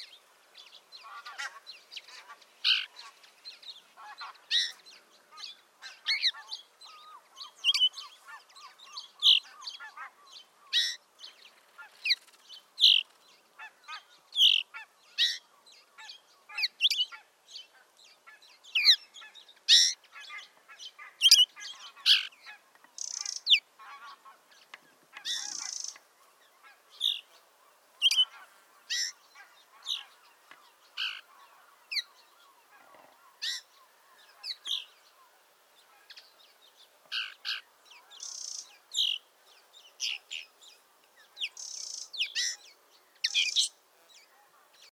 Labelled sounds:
Common Linnet (Linaria cannabina)
- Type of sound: song